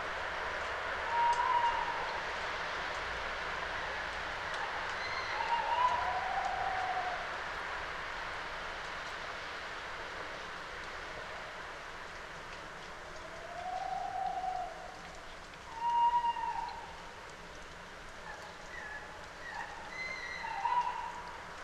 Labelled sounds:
Tawny Owl (Strix aluco)